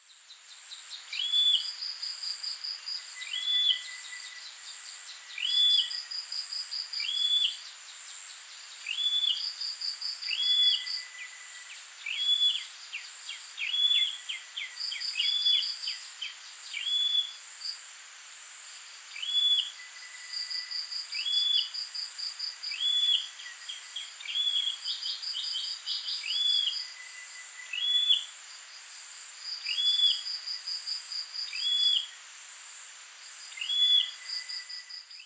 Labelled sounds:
Dark-necked Tailorbird (Orthotomus atrogularis)
- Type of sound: song
- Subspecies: nitidus
- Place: Phou Phanang, Vientiane Prefecture, Laos
- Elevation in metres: 260
- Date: 2020-07-26 07:00